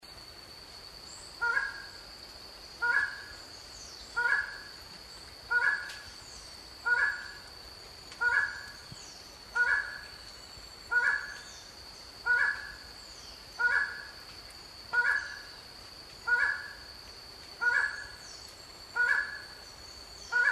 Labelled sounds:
Highland Tinamou (Nothocercus bonapartei)
- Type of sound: song
- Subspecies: plumbeiceps
- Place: Sector Colibrí, Cordillera del Cóndor (Zamora Chinchipe), Ecuador
- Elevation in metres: 1400
- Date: 2012-11-07 08:00
- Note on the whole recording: First documented records of this species in the Cordillera del Cóndor, Ecuador